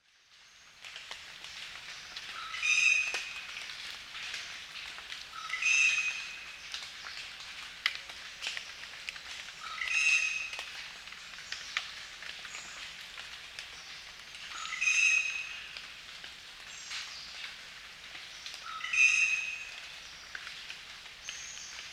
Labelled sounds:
Rufous Treepie (Dendrocitta vagabunda)
- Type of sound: call
- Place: Bardia National Park, Bheri, Mid-Western Region, Nepal
- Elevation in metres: 160
- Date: 2013-01-08 09:30